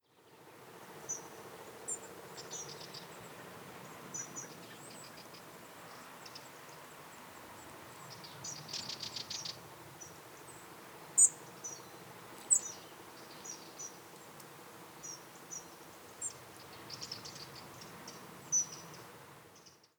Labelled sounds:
Dunnock (Prunella modularis)
- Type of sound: call
- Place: Forêt de Rafraf, Rafraf, Ras Jebel, Gouvernorat de Bizerte, Tunisia
- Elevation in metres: 40
- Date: 2015-11-12 09:25